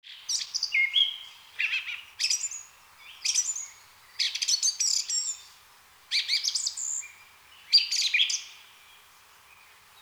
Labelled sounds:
Song Thrush (Turdus philomelos)
- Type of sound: song
- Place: Ryds ängar, Skövde Västra Götalands län, Sweden
- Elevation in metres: 170
- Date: 1965-04-20 00:00